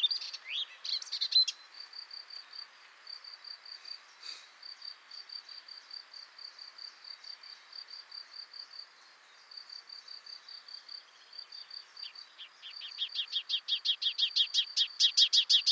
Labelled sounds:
Melodious Warbler (Hippolais polyglotta)
- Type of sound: song